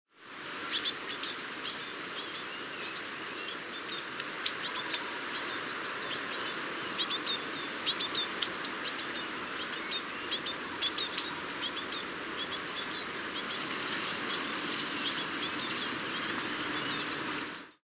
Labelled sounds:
Sri Lanka White-eye (Zosterops ceylonensis)
- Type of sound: call
- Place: Horton Plains, Sri Lanka
- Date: 2016-03-24 7:30